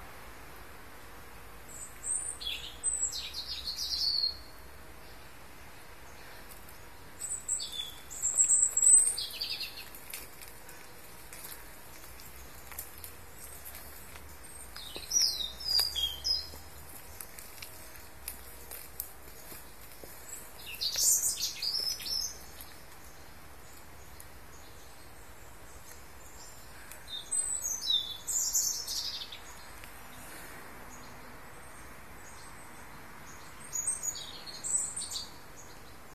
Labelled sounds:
European Robin (Erithacus rubecula)
- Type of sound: song